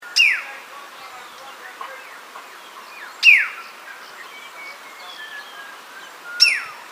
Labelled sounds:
Black-backed Puffback (Dryoscopus cubla)
- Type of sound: call
- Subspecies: hamatus
- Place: Taita Hills, Chawia Forest, Kenya
- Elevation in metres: 1600
- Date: 2009-06-26